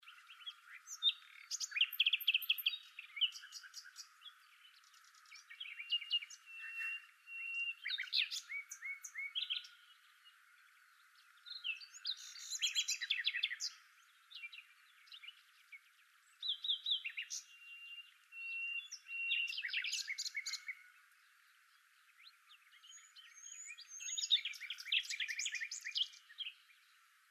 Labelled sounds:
Common Nightingale (Luscinia megarhynchos)
- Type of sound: song
- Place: Pilas, Spain
- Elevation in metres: 33
- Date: 2012-04-25 06:00